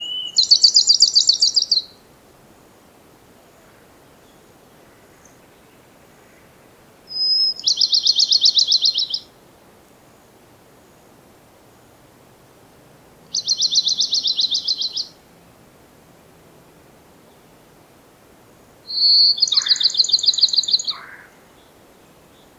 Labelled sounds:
Bachman's Sparrow (Peucaea aestivalis)
- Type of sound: song
- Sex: male
- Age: adult
- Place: Mayo, Lafayette County, Florida, United States
- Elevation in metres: 10
- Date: 2021-03-04 10:00
- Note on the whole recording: Photographed and recorded while singing in established breeding location of Slash Pines well maintained with frequent prescribed fire, understory grassy with scattered shrubs. At least three birds were singing, though not necessarily countersinging. Noise reduction in Audacity